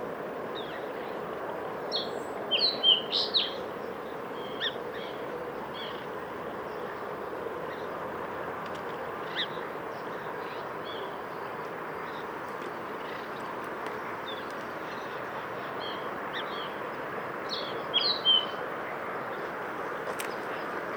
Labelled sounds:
Sooty Fox Sparrow (Passerella unalaschcensis)
- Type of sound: song